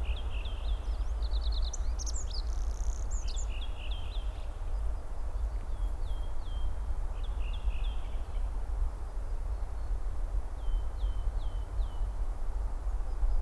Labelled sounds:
Olive-backed Pipit (Anthus hodgsoni)
- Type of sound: song